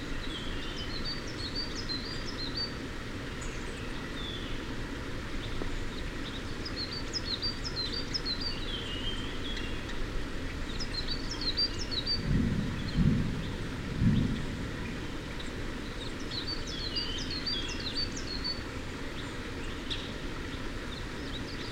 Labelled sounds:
Japanese Tit (Parus minor)